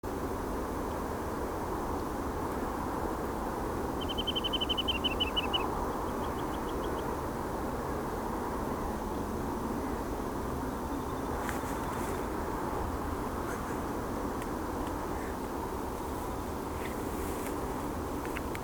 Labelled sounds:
Reed Parrotbill (Calamornis heudei)
- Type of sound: call, song
- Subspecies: polivanovi
- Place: De Friz Peninsula, Primorye, Russian Federation
- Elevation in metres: 0
- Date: 2017-08-21 09:00